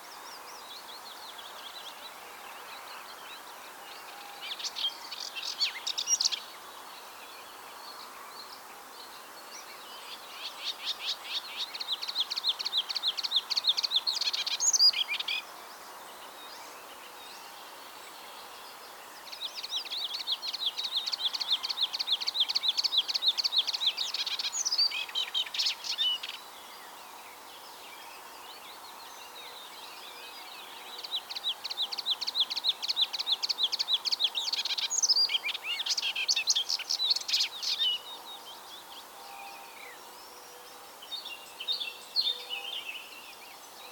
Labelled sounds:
Melodious Warbler (Hippolais polyglotta)
- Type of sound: song